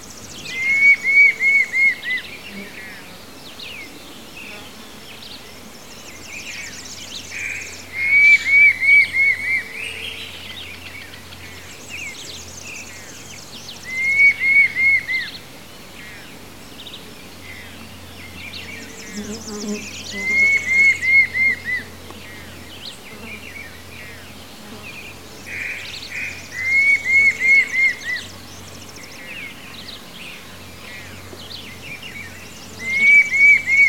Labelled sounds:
Red-billed Scythebill (Campylorhamphus trochilirostris)
- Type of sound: song